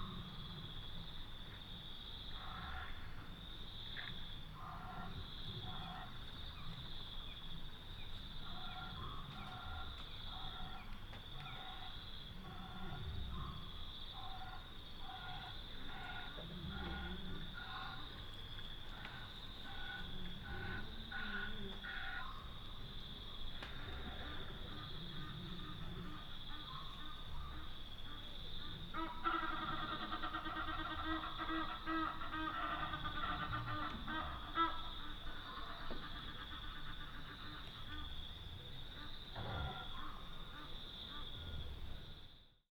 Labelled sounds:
Egyptian Goose (Alopochen aegyptiaca)
- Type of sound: call